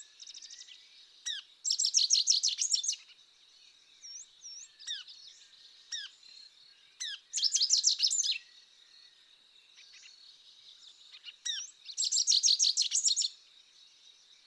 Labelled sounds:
Rufous-crowned Sparrow (Aimophila ruficeps)
- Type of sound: song